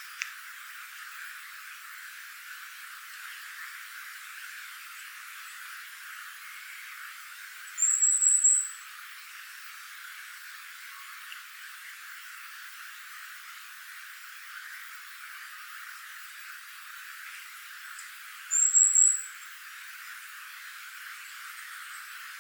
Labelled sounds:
Goldcrest (Regulus regulus)
- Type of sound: call